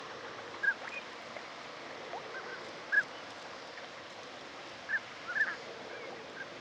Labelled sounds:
Northern Pintail (Anas acuta)
- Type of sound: call
- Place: Lingé, Indre, Centre-Val de Loire, France
- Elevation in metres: 90
- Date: 2021-01-16 10:00